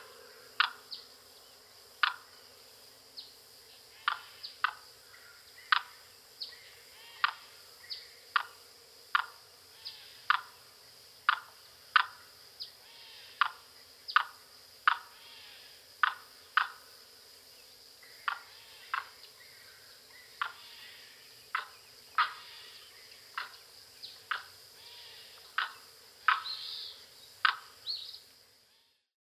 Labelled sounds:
Limpkin (Aramus guarauna)
- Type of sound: call